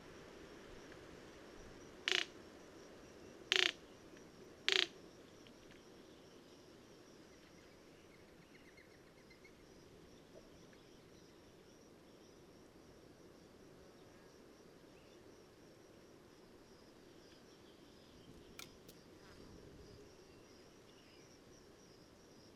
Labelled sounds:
Greater Roadrunner (Geococcyx californianus)